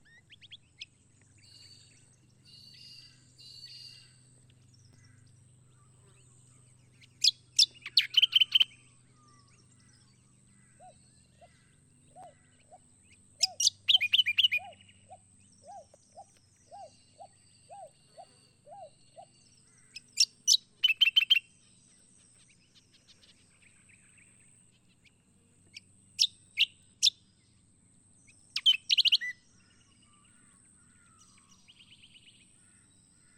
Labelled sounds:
Brown Honeyeater (Lichmera indistincta)
- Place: Lake Clarendon, Lockyer Valley Regional, Queensland, Australia
- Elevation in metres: 80
- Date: 2000-11-21 06:10
- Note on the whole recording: species seen in the area but not sure whether this is its song as it sounds much richer than other recordings of this species